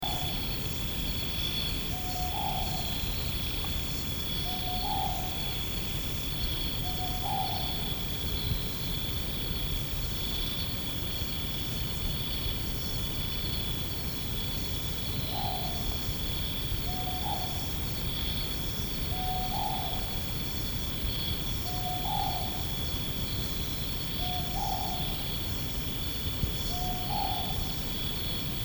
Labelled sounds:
Ochre-bellied Boobook (Ninox ochracea)
- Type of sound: song
- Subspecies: ochracea
- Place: Sulawesi; Lore Lindu NP, Kamarora, Indonesia